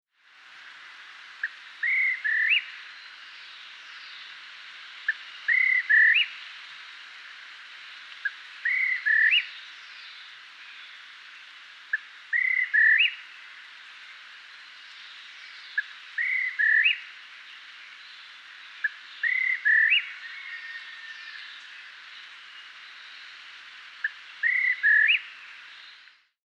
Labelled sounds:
Dusky Nightjar (Antrostomus saturatus)
- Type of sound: song
- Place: Mirador de Quetzales, km70 Cerro de la Muerte, San José, Costa Rica
- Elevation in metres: 2750
- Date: 2010-03-18 05:15